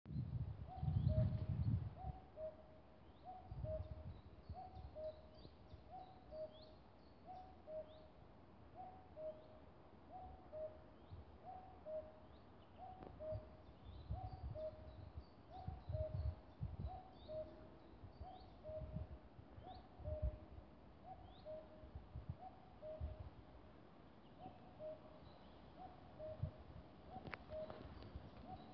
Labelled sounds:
Common Cuckoo (Cuculus canorus)
- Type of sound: song
- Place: Great Britain (near West Moors), Dorset, England, United Kingdom
- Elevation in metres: 20
- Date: 2020-05-07 12:00